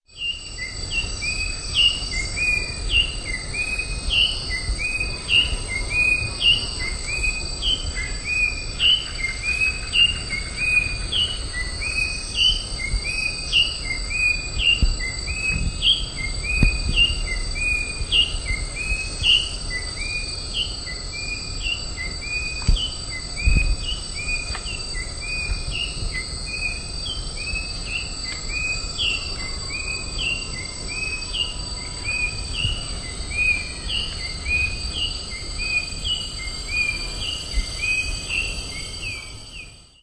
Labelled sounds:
Grey-breasted Babbler (Malacopteron albogulare)
- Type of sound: song
- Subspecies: albogulare
- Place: Panti Bird Sanctuary, Johor, Malaysia
- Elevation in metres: 30
- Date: 2013-08-16 09:30